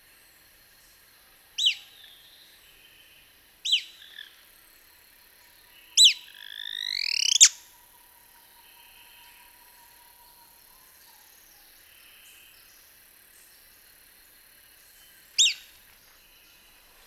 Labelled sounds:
Yellow-throated Spadebill (Platyrinchus flavigularis)